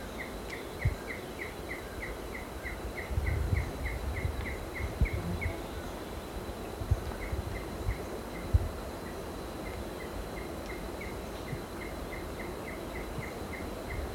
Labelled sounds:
Tyrannine Woodcreeper (Dendrocincla tyrannina)
- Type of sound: song